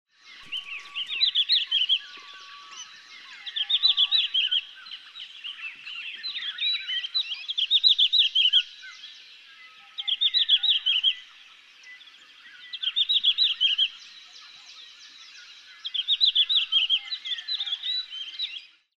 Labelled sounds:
Red-capped Crombec (Sylvietta ruficapilla)
- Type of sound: song
- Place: Kawambwa area, Luapula province, Zambia
- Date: 2016-09-17 06:15